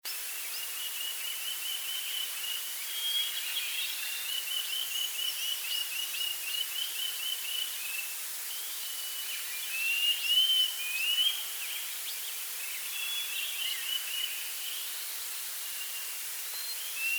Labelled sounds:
Greater Pewee (Contopus pertinax)
- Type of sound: call, song
- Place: United States Pinery Canyon, Chiricahua Mountains, Cochise County, Arizona, United States
- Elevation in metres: 2100
- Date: 1990-07-09